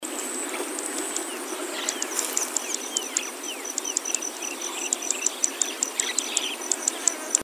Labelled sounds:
Zitting Cisticola (Cisticola juncidis)
- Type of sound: flight call
- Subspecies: tinnabulans
- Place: Chhrieave, nr Siem Reap, Cambodia
- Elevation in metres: 10
- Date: 2013-03-13 10:02
- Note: Series of high-pitched call notes in flight - over dry rice paddy. Probably same bird as XC157262